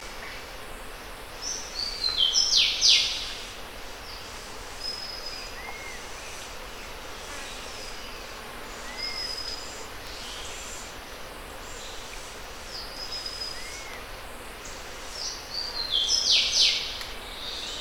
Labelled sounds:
Black-faced Grosbeak (Caryothraustes poliogaster)
- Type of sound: song
- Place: Uxpanapa road, Vera Cruz, Mexico
- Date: 2001-03-18 11:30
- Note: ID certainty 90%. (Archiv. tape 124 side B track 1 seq. A)